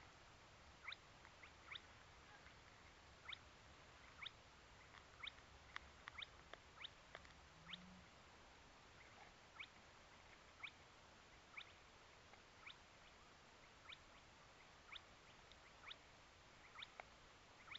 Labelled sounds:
Spotted Crake (Porzana porzana)
- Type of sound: song